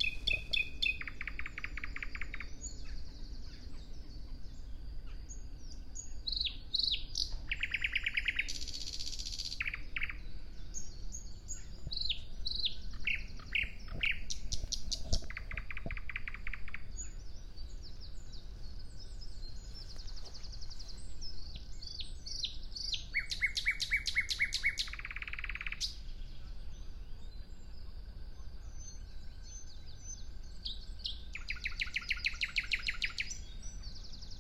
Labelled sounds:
Thrush Nightingale (Luscinia luscinia)
- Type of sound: song